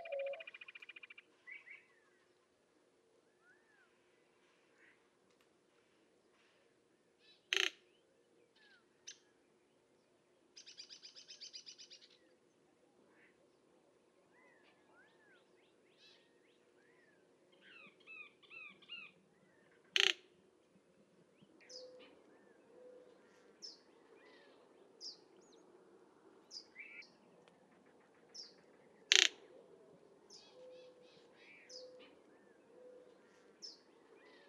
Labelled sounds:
Greater Roadrunner (Geococcyx californianus)
- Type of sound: bill rattle